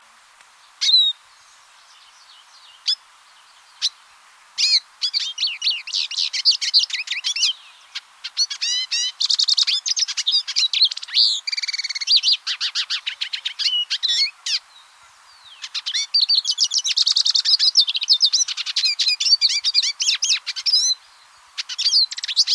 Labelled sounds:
Hooded Siskin (Spinus magellanicus)